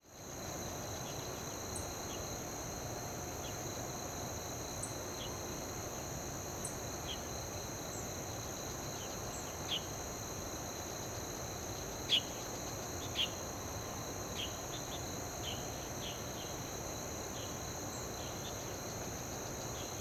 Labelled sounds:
Black-faced Bunting (Emberiza spodocephala)
- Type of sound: call
- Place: Taiwan, Tainan City
- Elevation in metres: 50
- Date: 2012-12-26 07:11
- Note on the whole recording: Typical 1-noted "tz!" call between 7,500-11,000Hz. Sounds a bit more strong or bold than the usual heard call. Sight confirmed